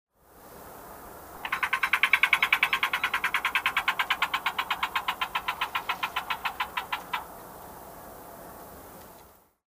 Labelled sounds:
Cactus Wren (Campylorhynchus brunneicapillus)
- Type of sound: call
- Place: Saguaro National Park (near Tucson), Pima County, Arizona, United States
- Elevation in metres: 850
- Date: 2016-12-25 07:04